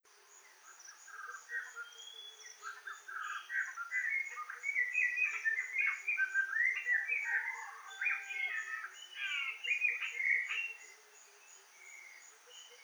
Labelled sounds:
White-crowned Robin-Chat (Cossypha albicapillus)
- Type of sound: call, song
- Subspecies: albicapillus
- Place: Le Firdou, Kolda, Casamance, Senegal
- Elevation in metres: 10
- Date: 2017-05-19 06:00
- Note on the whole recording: A few birds singing and calling shortly before dawn. Same as XC371186